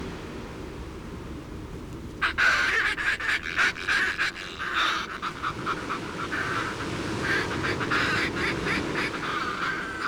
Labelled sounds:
Northern Fulmar (Fulmarus glacialis)
- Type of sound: call
- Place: Scarborough District (near Whitby), North Yorkshire, England, United Kingdom
- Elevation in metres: 20